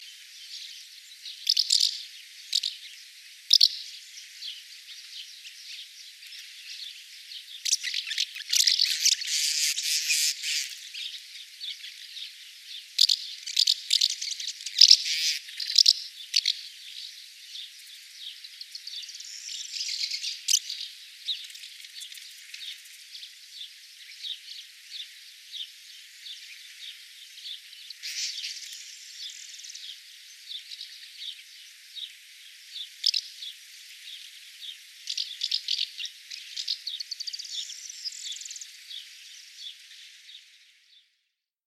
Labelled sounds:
Common House Martin (Delichon urbicum)
- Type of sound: call
- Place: Rogliano, Haute-Corse, Corse, France
- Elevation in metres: 0
- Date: 2015-05-13 06:30